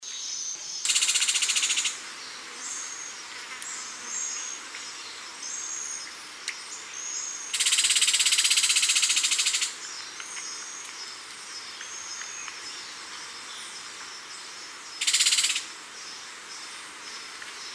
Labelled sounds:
East Amazonian Fire-eye (Pyriglena leuconota)
- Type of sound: call
- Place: Estação Ecológica de Murici, Alagoas, Brazil
- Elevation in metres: 110
- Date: 2001-11-11 13:51
- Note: humid forest - further calls by bird(s) recorded in XC80264 and XC80267